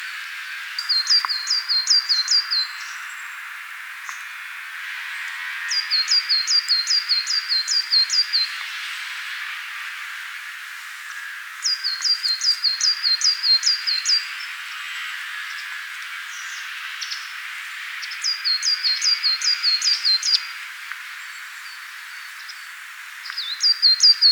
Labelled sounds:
Coal Tit (Periparus ater)
- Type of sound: song
- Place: Rechka Mishiha village at Baikal Ringing Station, Tankhoy, Irkutsk, Russian Federation
- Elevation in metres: 461
- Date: 2018-05-26 10:47